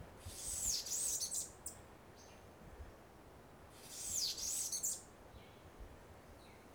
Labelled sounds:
Bananaquit (Coereba flaveola)
- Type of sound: song
- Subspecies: bartholemica
- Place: Saba, Netherlands
- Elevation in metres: 160
- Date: 2013-02-13 06:55
- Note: Another typical song at "The Ladder"